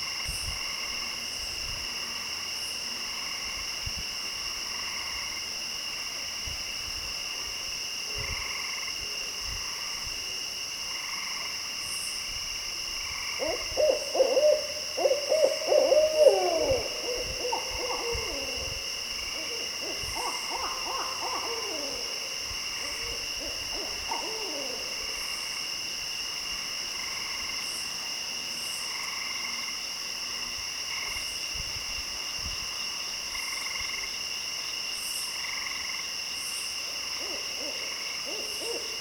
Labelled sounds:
Barred Owl (Strix varia)
- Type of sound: call